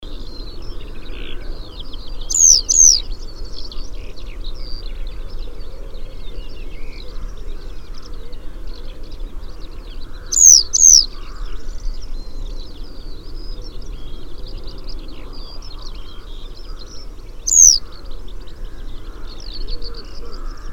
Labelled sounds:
Western Yellow Wagtail (Motacilla flava)
- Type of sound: call
- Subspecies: flavissima
- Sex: male
- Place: Ryedale District (near Helperthorpe), North Yorkshire, England, United Kingdom
- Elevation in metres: 80
- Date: 2008-07-31 06:00